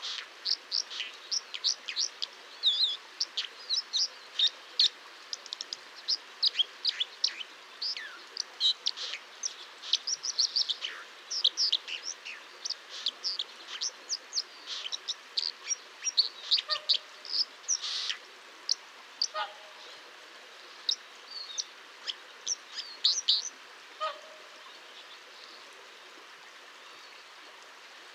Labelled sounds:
White-throated Dipper (Cinclus cinclus)
- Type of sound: song